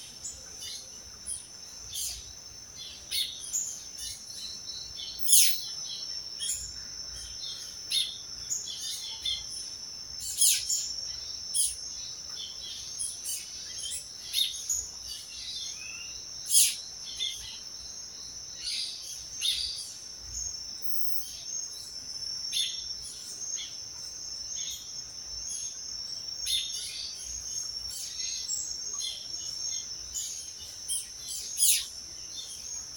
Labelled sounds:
Crimson-backed Tanager (Ramphocelus dimidiatus)
- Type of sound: call